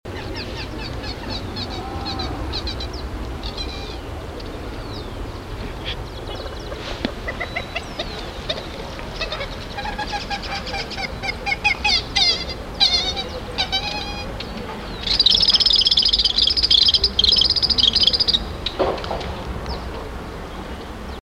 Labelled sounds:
Common Gallinule (Gallinula galeata)
- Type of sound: song
- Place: Humedal Jaboque, Bogotá, Colombia
- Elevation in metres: 2500
- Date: 2022-02-27 09:00